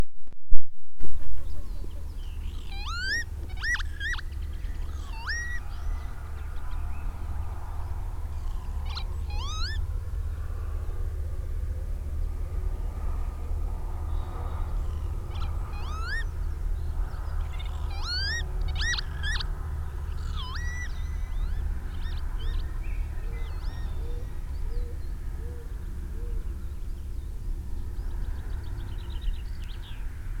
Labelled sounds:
Northern Lapwing (Vanellus vanellus)
- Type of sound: flight call, song
- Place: Ryedale District (near West Lutton), North Yorkshire, England, United Kingdom
- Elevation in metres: 110
- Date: 2011-04-14 15:42
- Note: Lapwing song ... not filtered ... parabolic ... background noise